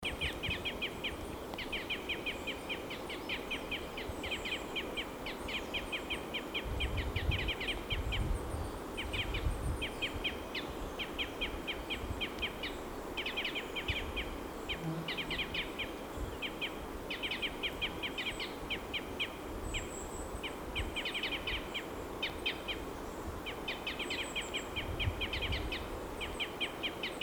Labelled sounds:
Red Crossbill (Loxia curvirostra)
- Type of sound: alarm call, call
- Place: Forres (Morayshire, Scotland), United Kingdom
- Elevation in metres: 100
- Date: 2018-08-21 11:30